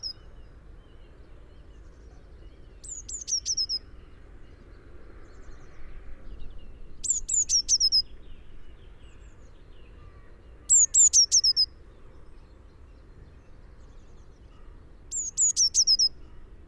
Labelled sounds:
Eurasian Blue Tit (Cyanistes caeruleus)
- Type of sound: call
- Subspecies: obscurus
- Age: adult
- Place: Ryedale District, (near Helperthorpe), North Yorkshire, England, United Kingdom
- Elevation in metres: 80
- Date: 2020-02-20 07:18